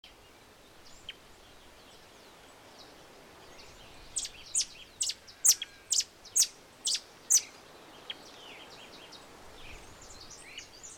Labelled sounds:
Blue-and-yellow Tanager (Rauenia bonariensis)
- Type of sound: song
- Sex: male
- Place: Cañas, Departamento de Tacuarembó (Quebrada detras de casco Estancia Bichadero), Uruguay
- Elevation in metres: 240
- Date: 2021-11-24 06:00